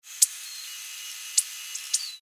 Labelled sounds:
Cinereous Warbling Finch (Microspingus cinereus)
- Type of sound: song
- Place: Termas de Caimancito, Calilegua, Jujuy, Argentina
- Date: 2005-08-02